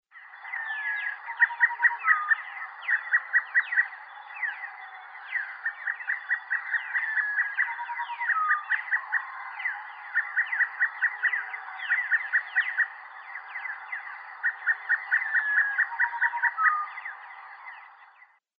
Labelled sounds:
Niceforo's Wren (Thryophilus nicefori)
- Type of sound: song
- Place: Colombia Barrio El Poblado (alrededores de San Gil), Vereda Buenos Aires, municipio San Gil, Santander, Colombia
- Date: 2000-03-07